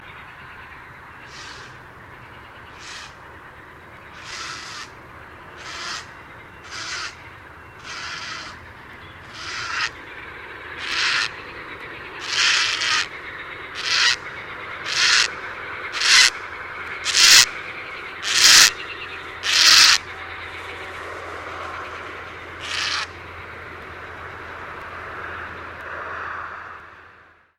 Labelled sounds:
Grey Heron (Ardea cinerea)
- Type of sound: call
- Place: La Buisse (isere), France
- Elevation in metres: 190
- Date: 2003-04-17